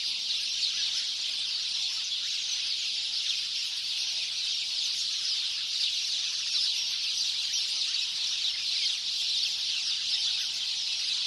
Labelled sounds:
Spanish Sparrow (Passer hispaniolensis)